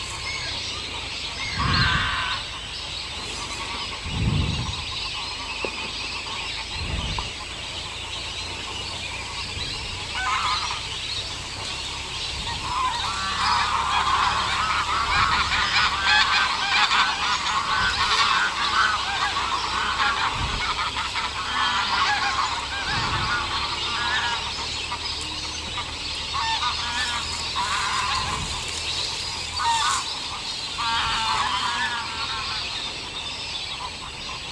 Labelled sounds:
Greylag Goose (Anser anser)
- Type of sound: call